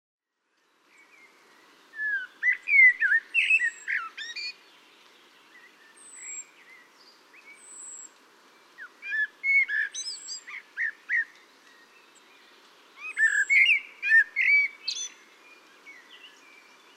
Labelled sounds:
Common Blackbird (Turdus merula)
- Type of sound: song
- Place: Madeira, Madeira, Portugal
- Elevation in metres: 900
- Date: 2017-06-03 10:00